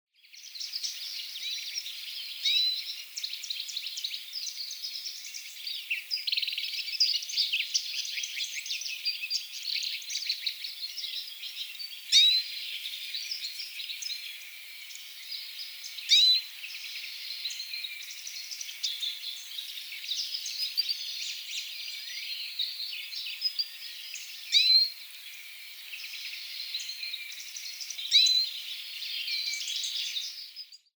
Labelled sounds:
Lawrence's Goldfinch (Spinus lawrencei)
- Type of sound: call, song
- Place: Bird and Butterfly Garden, Tijuana River Valley Regional Park, San Diego Co, California, United States
- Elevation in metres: 10
- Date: 2012-03-10 11:23